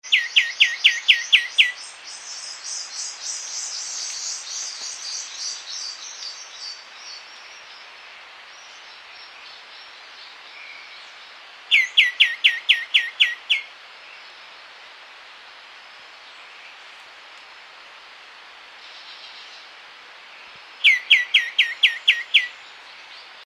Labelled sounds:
White-winged Becard (Pachyramphus polychopterus)
- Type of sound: song
- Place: Secretário - Petrópolis - RJ, Brazil
- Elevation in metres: 1000
- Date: 2007-12-23 09:10